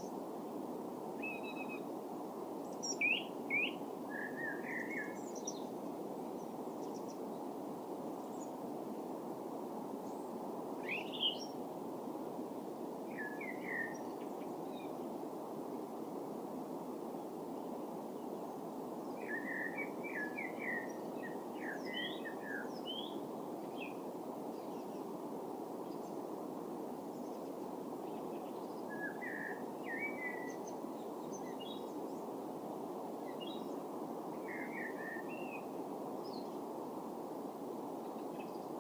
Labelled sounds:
Common Blackbird (Turdus merula)
- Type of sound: song